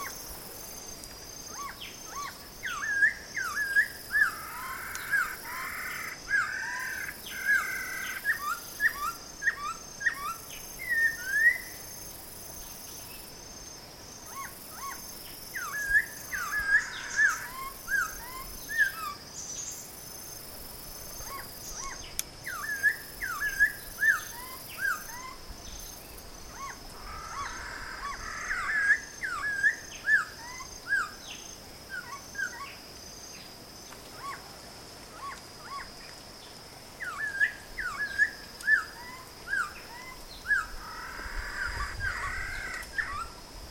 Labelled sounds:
Chestnut-backed Laughingthrush (Pterorhinus nuchalis)